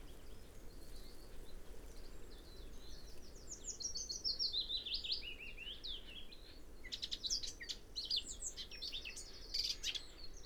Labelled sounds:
Willow Warbler (Phylloscopus trochilus)
- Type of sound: song